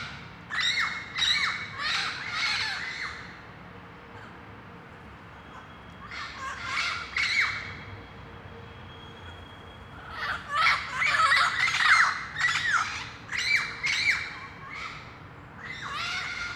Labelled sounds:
Yellow-headed Amazon (Amazona oratrix)
- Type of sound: call